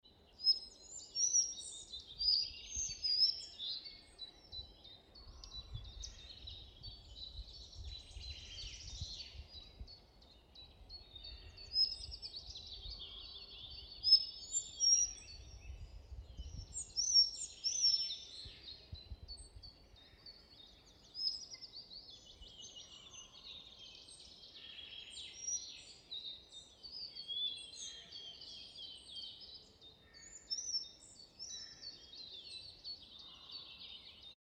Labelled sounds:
Collared Flycatcher (Ficedula albicollis)
- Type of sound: song
- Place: Gmina Pszczyna, pszczyński, śląskie, Poland
- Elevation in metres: 260
- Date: 2016-04-13 07:30